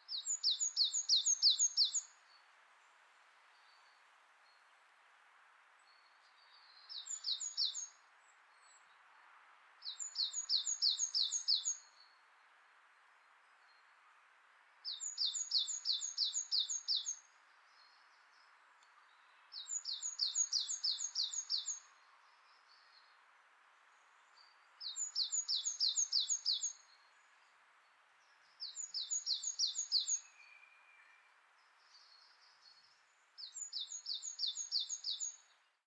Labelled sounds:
Coal Tit (Periparus ater)
- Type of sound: song